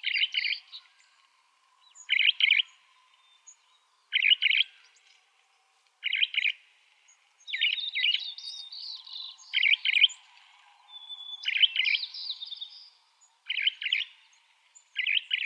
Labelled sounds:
Crissal Thrasher (Toxostoma crissale)
- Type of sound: call